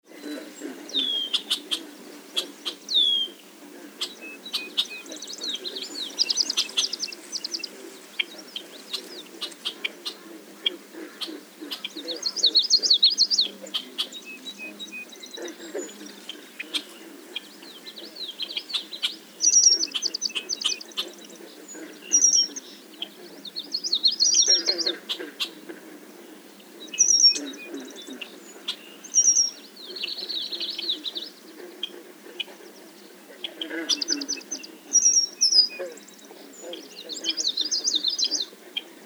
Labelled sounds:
Red-winged Blackbird (Agelaius phoeniceus)
- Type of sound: call, song
- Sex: male
- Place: Baie-du-Febvre, Nicolet-Yamaska, Québec, Canada
- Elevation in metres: 10
- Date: 2017-06-24 07:50
- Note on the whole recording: Habitat: freshwater marsh